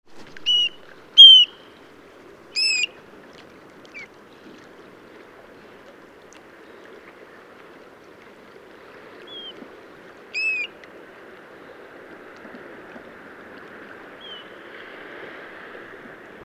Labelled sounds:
European Golden Plover (Pluvialis apricaria)
- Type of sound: call
- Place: Sandby borg, Öland, Sweden
- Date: 2010-10-12 13:47